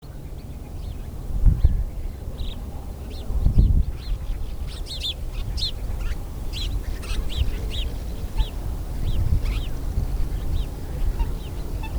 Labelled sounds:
House Sparrow (Passer domesticus)
- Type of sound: call
- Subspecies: bactrianus
- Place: Kazaly District, Kyzylorda Province, Kazakhstan
- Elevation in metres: 90
- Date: 2014-05-16 07:30